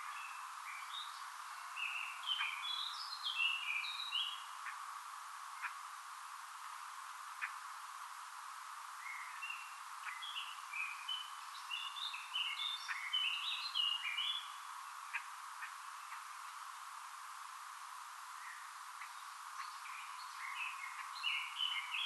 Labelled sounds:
Eurasian Blackcap (Sylvia atricapilla)
- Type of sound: song